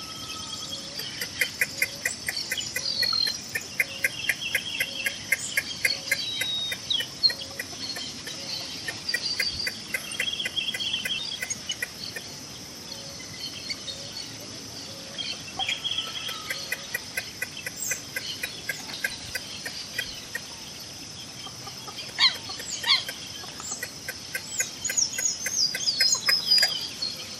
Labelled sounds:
Purple Gallinule (Porphyrio martinica)
- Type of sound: song
- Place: Piscicultura - Goiânia, Goiânia, Goiás, Brazil
- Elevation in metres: 700
- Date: 2019-12-23 8:04